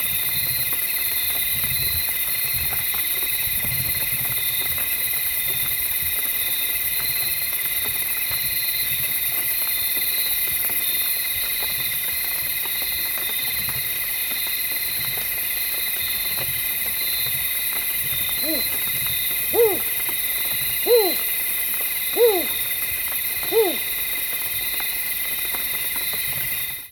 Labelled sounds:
Mottled Owl (Strix virgata)
- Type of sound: song